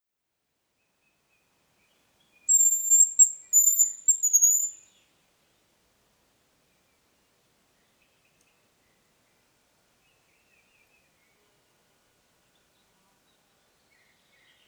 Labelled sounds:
Hazel Grouse (Tetrastes bonasia)
- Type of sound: song
- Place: Överrödå, Umeå, Västerbottens län, Sweden
- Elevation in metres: 280
- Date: 2021-06-07 21:00
- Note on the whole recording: Intervals between calls shortened